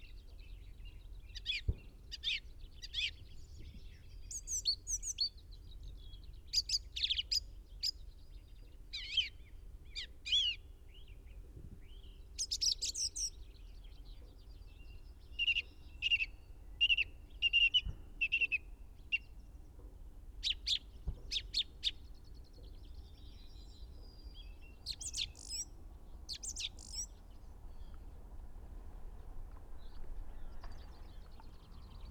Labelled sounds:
Song Thrush (Turdus philomelos)
- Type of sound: song